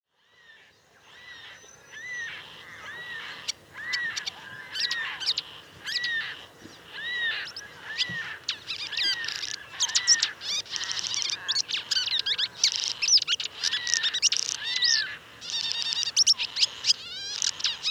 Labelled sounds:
Welcome Swallow (Hirundo neoxena)
- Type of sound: song
- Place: Bakers Beach, Tasmania, Australia
- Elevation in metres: 10
- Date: 2020-06-29 11:00